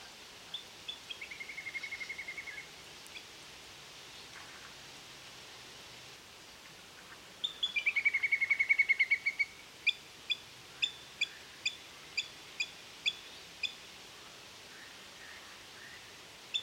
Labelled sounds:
Little Grebe (Tachybaptus ruficollis)
- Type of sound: nocturnal flight call
- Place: Saint-Jean-le-Thomas, Manche, Normandie, France
- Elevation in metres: 10
- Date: 2022-05-09 05:00